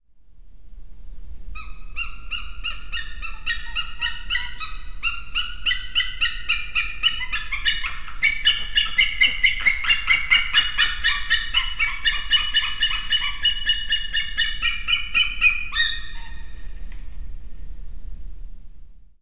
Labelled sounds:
White-tailed Eagle (Haliaeetus albicilla)
- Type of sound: call, duet, song
- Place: Wałcz (near Nowa Wieś), Drawsko County, West Pomeranian Voivodeship, Poland
- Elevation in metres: 120
- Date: 2023-02-14 16:09